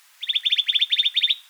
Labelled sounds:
Juniper Titmouse (Baeolophus ridgwayi)
- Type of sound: call, song
- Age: adult
- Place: Mount Byrant, Klamath County, Oregon, United States
- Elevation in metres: 1500
- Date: 2022-06-06 10:01